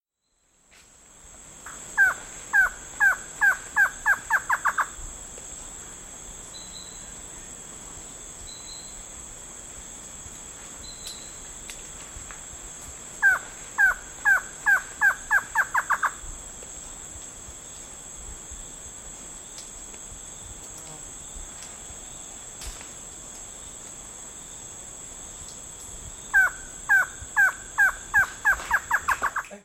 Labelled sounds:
Northern Slaty Antshrike (Thamnophilus punctatus)
- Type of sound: song
- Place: Rio Grande forest reserve, Bolívar, Venezuela
- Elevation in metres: 160
- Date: 1012-04-22 00:00